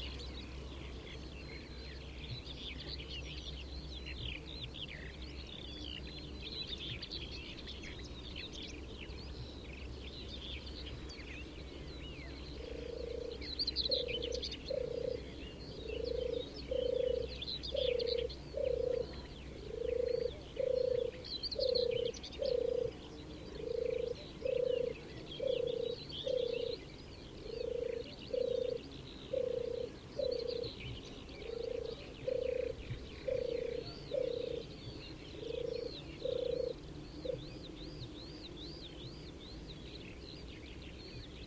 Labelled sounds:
European Turtle Dove (Streptopelia turtur)
- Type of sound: song